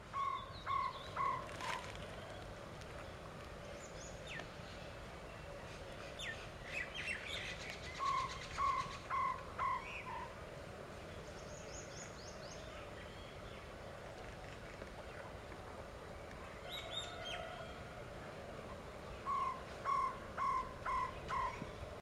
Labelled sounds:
Jungle Owlet (Glaucidium radiatum)
- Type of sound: call
- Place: Durgapur, Bardhaman, West Bengal, India
- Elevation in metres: 110
- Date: 2014-04-01 7:08